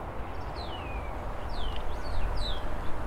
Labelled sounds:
Spotless Starling (Sturnus unicolor)
- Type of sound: call
- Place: Tarragonès (near Vilaseca), Tarragona, Cataluña, Spain
- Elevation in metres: 20
- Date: 2020-08-30 09:30